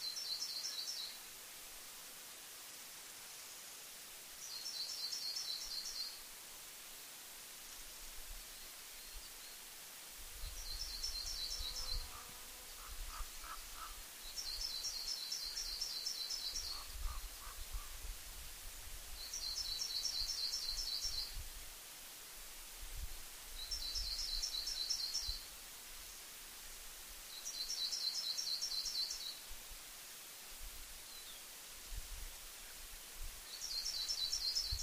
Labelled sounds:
Mistle Thrush (Turdus viscivorus)